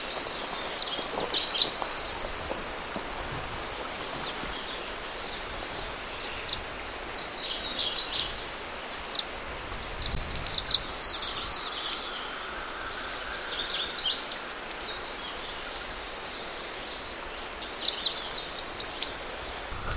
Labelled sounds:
Buff-throated Warbler (Phylloscopus subaffinis)
- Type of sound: song
- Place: Jiuzhaigou, China
- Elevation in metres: 2300
- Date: 2015-05-28 10:00